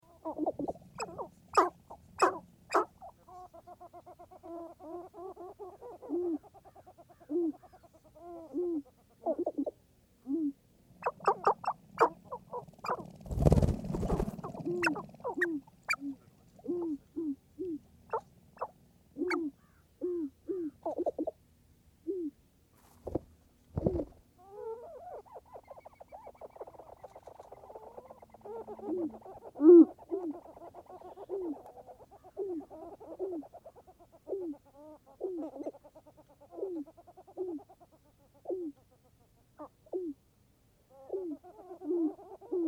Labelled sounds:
Sharp-tailed Grouse (Tympanuchus phasianellus)
- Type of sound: song
- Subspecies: columbianus
- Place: Trapper Mine, Moffat Co., Colorado, United States
- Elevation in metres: 1900
- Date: 2013-04-30 07:00
- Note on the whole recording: natural vocalizations; lekking displays from a few of 30+ birds on a bare hilltop in fairly open, grassy hills surrounded by scrub oak. This recording is from a microphone left on the lek for the whole morning display, and is a continuation of XC133284, XC133288 and XC133290. In this portion of the cut there are lots of calls from birds facing off but fewer of the other display noises